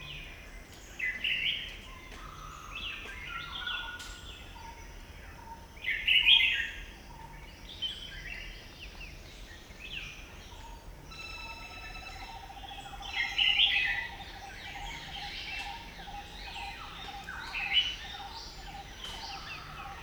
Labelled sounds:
Red-whiskered Bulbul (Pycnonotus jocosus)
- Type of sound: song